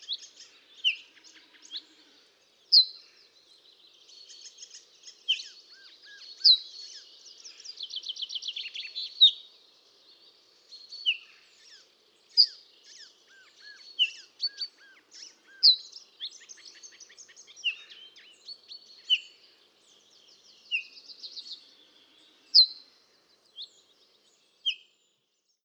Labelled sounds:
Ortolan Bunting (Emberiza hortulana)
- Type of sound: call